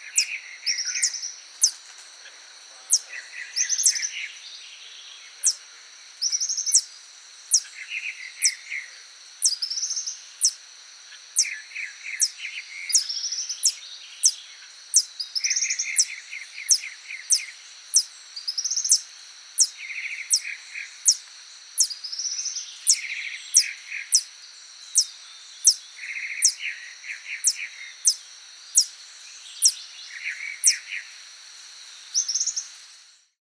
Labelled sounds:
Copper-rumped Hummingbird (Saucerottia tobaci)
- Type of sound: call